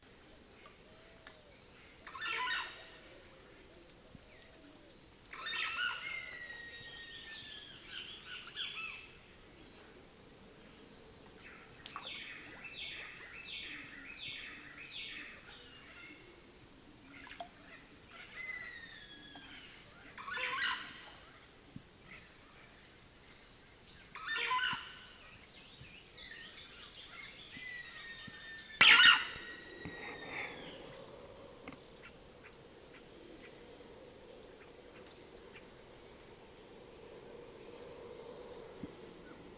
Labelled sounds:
Northern Screamer (Chauna chavaria)
- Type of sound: song
- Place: Antioquia, Turbo, PNN Los Katíos, Colombia
- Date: 1990-12-21